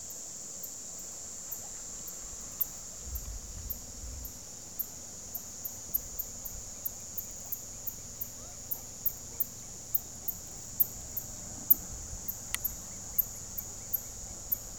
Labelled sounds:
South American Painted-snipe (Nycticryphes semicollaris)